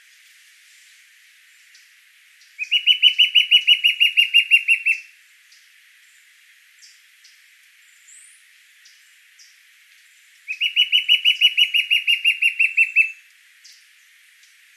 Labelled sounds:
Western Fire-eye (Pyriglena maura)
- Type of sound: song
- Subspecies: castanoptera
- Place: Zamora, Zamora, Zamora-Chinchipe, Ecuador
- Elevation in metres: 1000
- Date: 2015-01-02 10:30